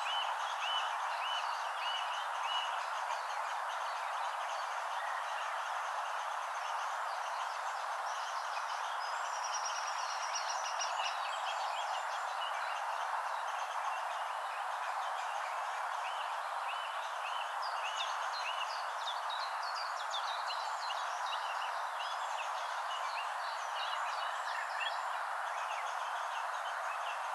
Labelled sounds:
Lesser Spotted Woodpecker (Dryobates minor)
- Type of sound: begging call of chicks